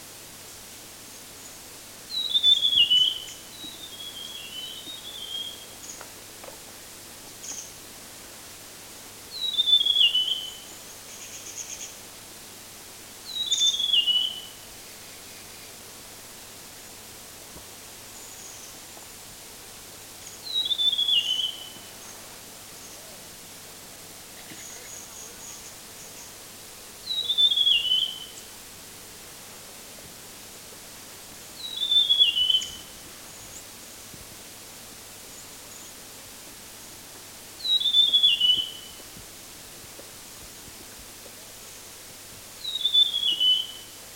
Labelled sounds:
Rufous Sibia (Heterophasia capistrata)
- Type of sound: call, song
- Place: Godawari, Lalitpur, Bagmati Province, Nepal
- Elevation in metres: 2400
- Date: 1986-12-27 12:10
- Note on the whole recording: Two birds in canopy, against trunks and between vines in tall evergreen forest